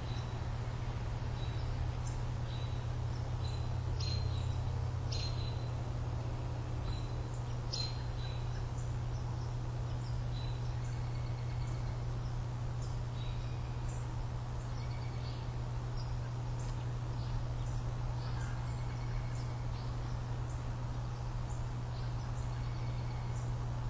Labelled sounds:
American Robin (Turdus migratorius)
- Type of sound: call